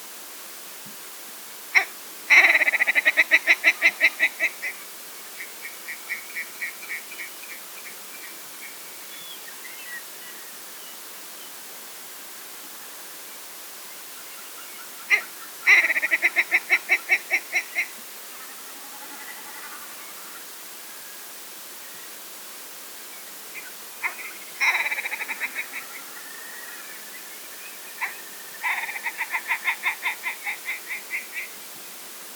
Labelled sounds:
Willow Ptarmigan (Lagopus lagopus)
- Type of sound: song
- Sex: male
- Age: adult
- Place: Slettnes wetland, Karlsøy, Troms, Norway
- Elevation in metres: 20
- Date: 2019-05-19 06:00
- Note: Telinga stereo